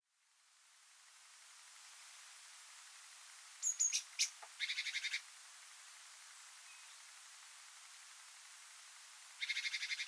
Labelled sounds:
Great Tit (Parus major)
- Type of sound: call
- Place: Landsort, Nynäshamn Municipality, Stockholms län, Sweden
- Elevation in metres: 10
- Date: 2021-09-15 09:30